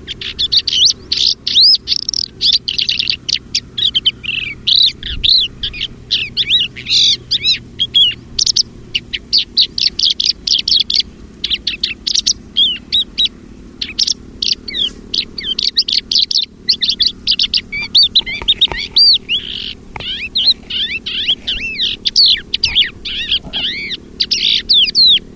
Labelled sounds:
Sykes's Lark (Galerida deva)
- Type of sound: song